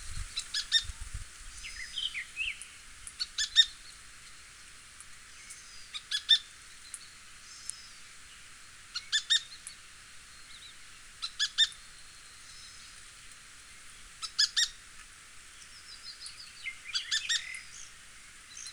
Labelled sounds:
White-whiskered Spinetail (Synallaxis candei)
- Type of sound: song